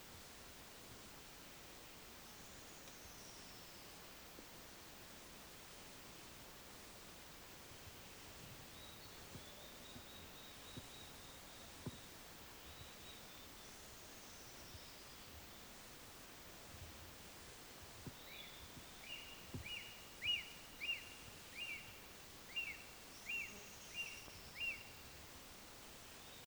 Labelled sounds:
Ornate Hawk-Eagle (Spizaetus ornatus)
- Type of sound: call